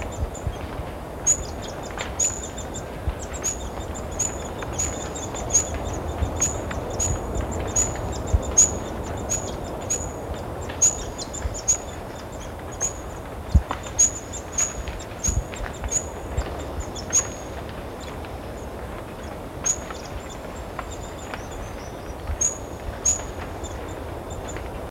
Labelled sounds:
Rufous Fantail (Rhipidura rufifrons)